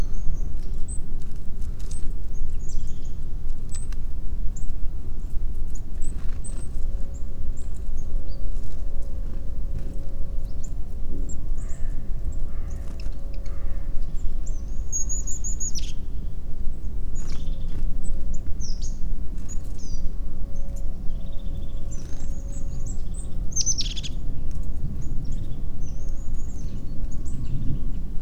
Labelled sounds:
European Crested Tit (Lophophanes cristatus)
- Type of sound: call
- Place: Point de vue (near Ottrott), Bas-Rhin, Grand Est, France
- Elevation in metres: 700
- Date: 2023-10-23 09:26
- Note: Series of small chats